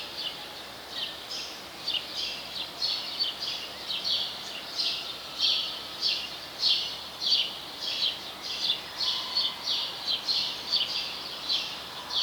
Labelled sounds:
House Sparrow (Passer domesticus)
- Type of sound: call